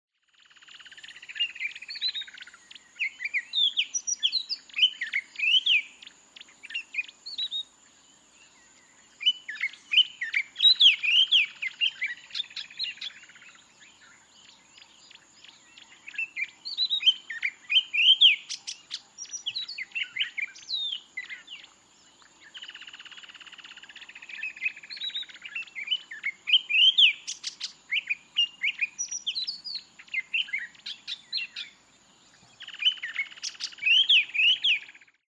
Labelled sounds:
White-throated Robin-Chat (Cossypha humeralis)